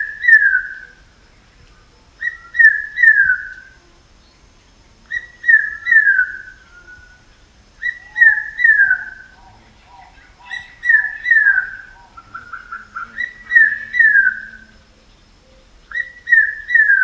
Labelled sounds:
Olive Long-tailed Cuckoo (Cercococcyx olivinus)
- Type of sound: song